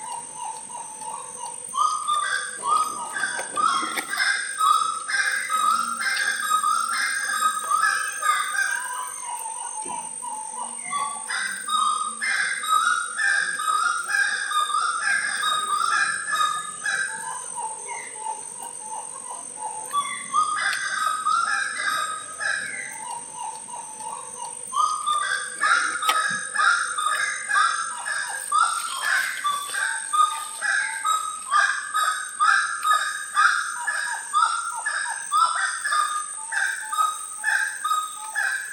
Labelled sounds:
Grey-cowled Wood Rail (Aramides cajaneus)
- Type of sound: duet, song
- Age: adult
- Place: Porto Franco, Maranhão Ecopousada Brasil, Brazil
- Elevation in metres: 280
- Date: 2022-12-04 8:12
- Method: in the hand